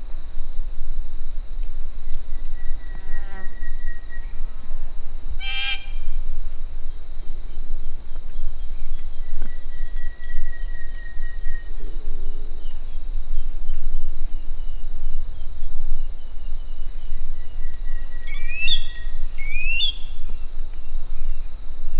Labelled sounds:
Purple-bellied Lory (Lorius hypoinochrous)